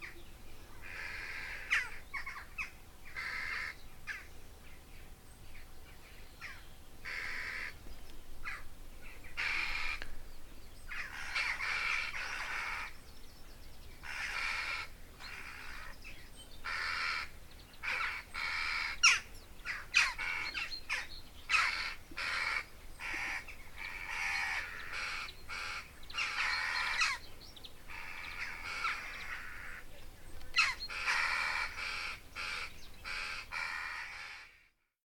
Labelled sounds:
Western Jackdaw (Coloeus monedula)
- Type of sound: call